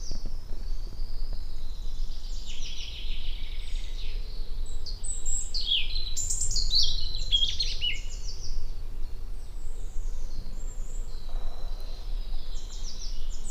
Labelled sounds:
European Robin (Erithacus rubecula)
- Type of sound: song